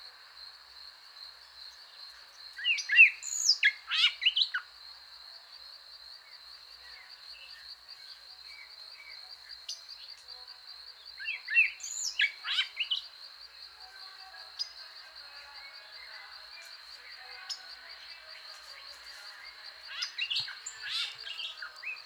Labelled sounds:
Blue Mockingbird (Melanotis caerulescens)
- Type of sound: song